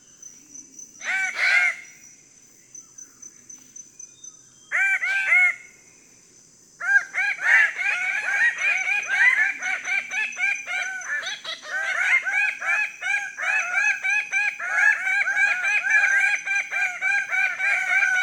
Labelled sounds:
Red Bird-of-paradise (Paradisaea rubra)
- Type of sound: song